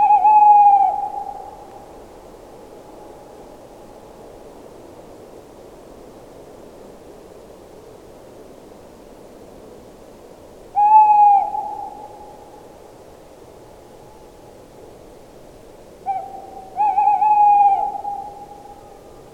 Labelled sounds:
Tawny Owl (Strix aluco)